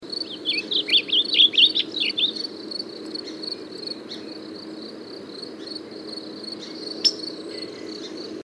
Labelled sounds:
Blue Grosbeak (Passerina caerulea)
- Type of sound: call, song
- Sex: male
- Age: adult
- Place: w Wise Rd, California, United States
- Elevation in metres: 20
- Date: 2020-04-28 09:28